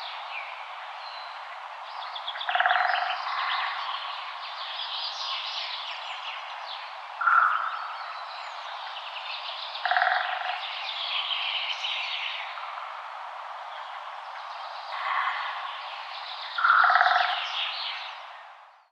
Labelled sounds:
Great Spotted Woodpecker (Dendrocopos major)
- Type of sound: drumming